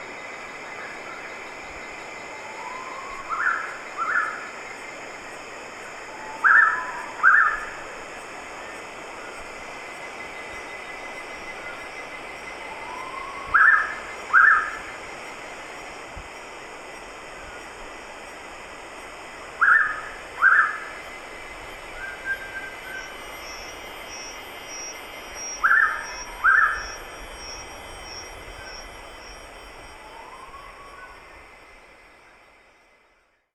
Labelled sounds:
Blue-winged Pitta (Pitta moluccensis)
- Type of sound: song